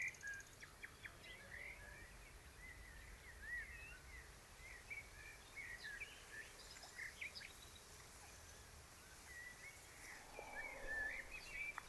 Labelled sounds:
Great Reed Warbler (Acrocephalus arundinaceus)
- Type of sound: song